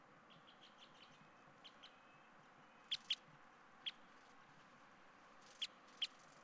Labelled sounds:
Cassia Crossbill (Loxia sinesciuris)
- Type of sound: flight call
- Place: Diamondfield Jack Trailhead, Twin Falls County, Idaho, United States
- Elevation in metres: 2100
- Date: 2009-04-26 08:00
- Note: Type 9, the South Hills Crossbill, a proposed split from L. curvirostra